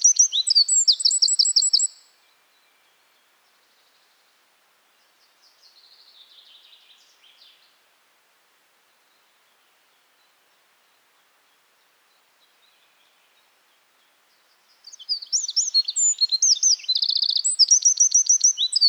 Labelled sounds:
Eurasian Wren (Troglodytes troglodytes)
- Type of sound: song